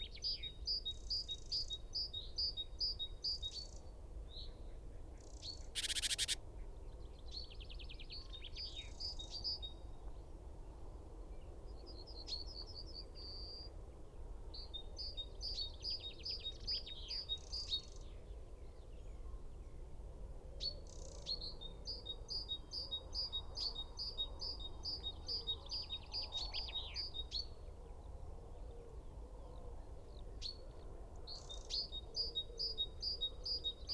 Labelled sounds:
Great Tit (Parus major)
- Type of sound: call